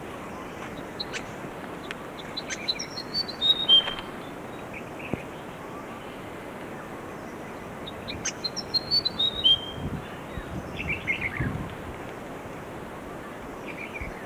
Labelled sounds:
White-throated Fantail (Rhipidura albicollis)
- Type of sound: song
- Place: Bach Ma National Park, Vietnam
- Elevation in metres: 1000
- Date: 2000-04-27